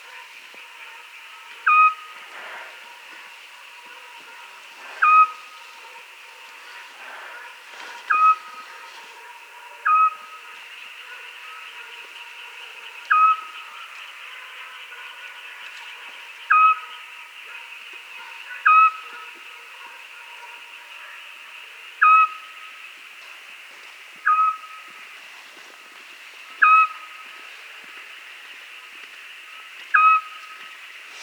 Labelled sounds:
Eurasian Scops Owl (Otus scops)
- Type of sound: song
- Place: Rogliano, Haute-Corse, Corse, France
- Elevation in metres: 0
- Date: 2019-04-05 21:00